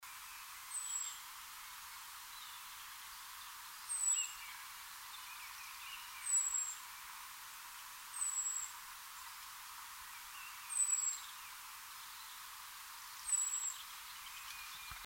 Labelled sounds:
European Robin (Erithacus rubecula)
- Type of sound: call
- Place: Aichach-Friedberg (near Merching), Schwaben, Bayern, Germany
- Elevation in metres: 500
- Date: 2017-03-20 17:30